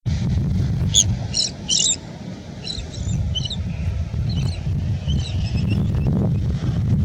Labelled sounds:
Cabot's Tern (Thalasseus acuflavidus)
- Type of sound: song
- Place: Punta Colorada, Departamento de Maldonado, Uruguay
- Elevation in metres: 0
- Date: 2018-05-02 15:00